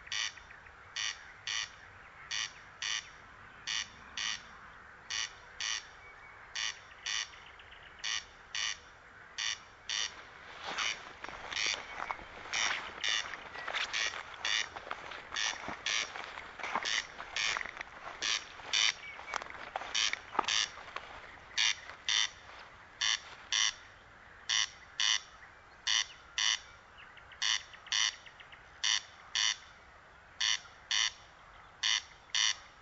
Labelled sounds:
Corn Crake (Crex crex)
- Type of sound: song